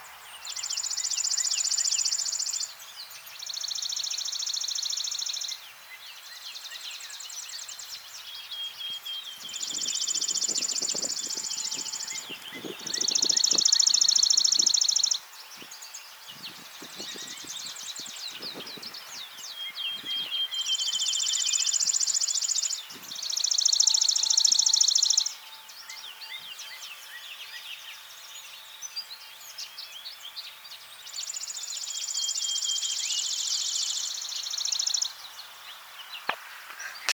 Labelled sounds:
Chipping Sparrow (Spizella passerina)
- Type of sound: song